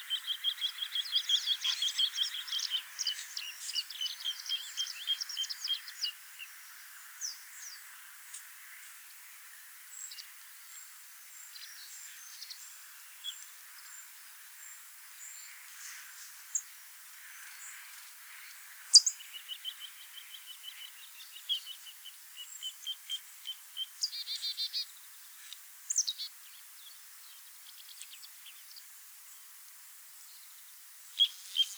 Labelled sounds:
Little Ringed Plover (Charadrius dubius)